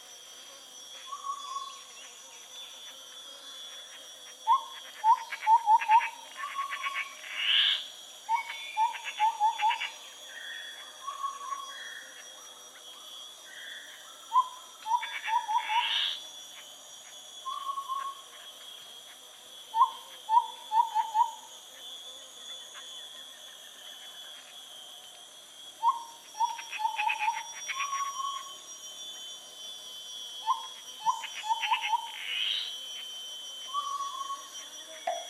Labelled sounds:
Fluffy-backed Tit-Babbler (Macronus ptilosus)